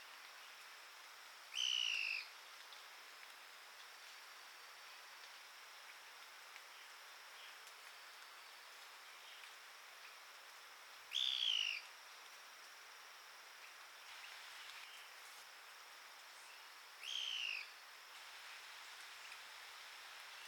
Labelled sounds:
Yungas Tody-Tyrant (Hemitriccus spodiops)